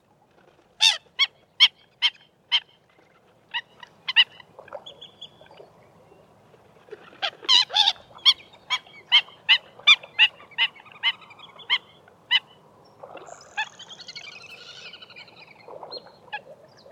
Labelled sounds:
Black-winged Stilt (Himantopus himantopus)
- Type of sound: call
- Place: Makana Local Municipality (near Grahamstown), Western District, Eastern Cape, South Africa
- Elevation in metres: 600
- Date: 0221-04-24 07:00